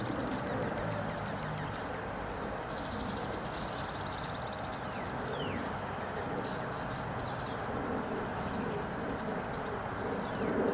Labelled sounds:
Northern Cardinal (Cardinalis cardinalis)
- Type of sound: call
- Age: adult
- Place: Glendale, Milwaukee County, Wisconsin, United States
- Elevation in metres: 200
- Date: 2020-03-31 17:17
- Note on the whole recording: Suburban backyard of mixed evergreen and deciduous trees. NOCA calling from 12 meters and feeding intermittantly at feeding station. Equipment: Sony ICD-AX412